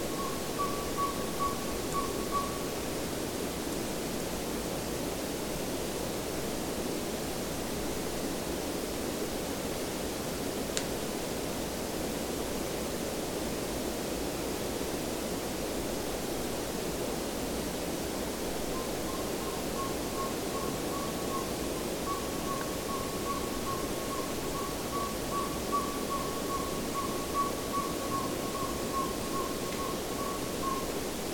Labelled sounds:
Northern Saw-whet Owl (Aegolius acadicus)